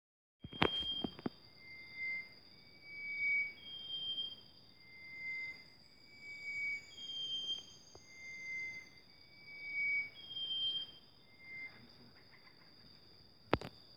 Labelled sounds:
Chestnut-breasted Wren (Cyphorhinus thoracicus)
- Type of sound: song
- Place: PNN Tatamá - Cerro Montezuma, Colombia
- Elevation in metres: 2000
- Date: 2016-02-11 08:00